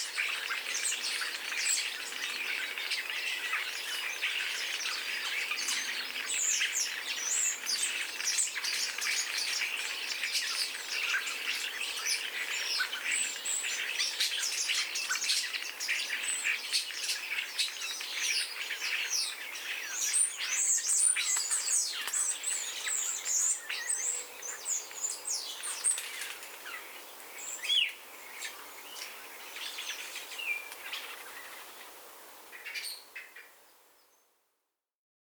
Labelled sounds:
Common Starling (Sturnus vulgaris)